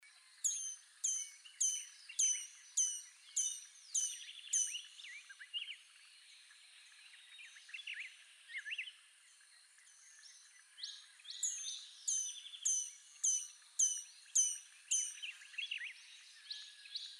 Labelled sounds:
Violet-crowned Hummingbird (Leucolia violiceps)
- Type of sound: song
- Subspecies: ellioti
- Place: Las Cabras, Álamos, Sonora, Mexico
- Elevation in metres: 300
- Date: 2018-07-21 05:54